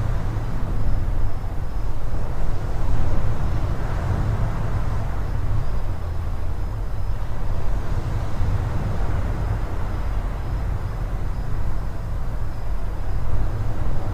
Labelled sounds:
White-rumped Swift (Apus caffer)